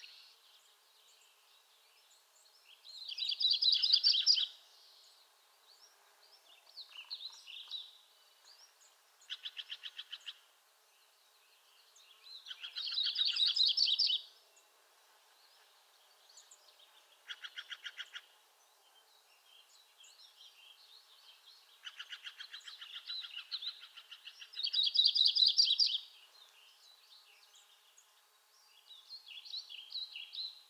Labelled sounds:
Audubon's Warbler (Setophaga auduboni)
- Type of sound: song